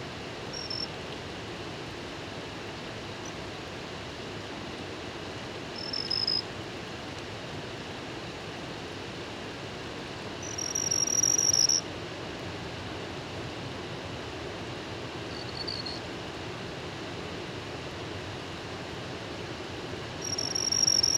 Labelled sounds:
Plumbeous Water Redstart (Phoenicurus fuliginosus)
- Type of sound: song